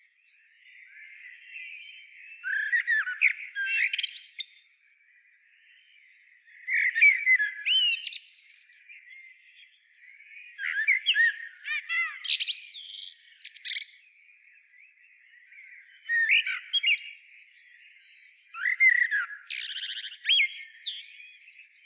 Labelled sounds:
Common Blackbird (Turdus merula)
- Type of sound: song